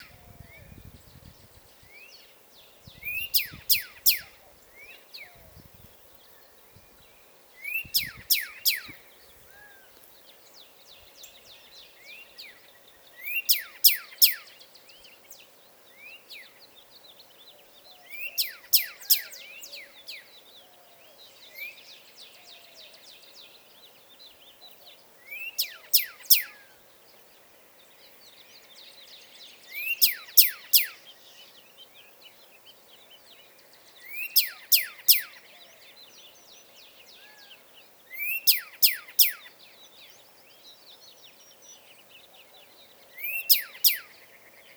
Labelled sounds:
Pyrrhuloxia (Cardinalis sinuatus)
- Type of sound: duet, song
- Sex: female
- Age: adult
- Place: Finisterra, Pima County, Arizona, United States
- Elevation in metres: 950
- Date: 2023-03-25 08:40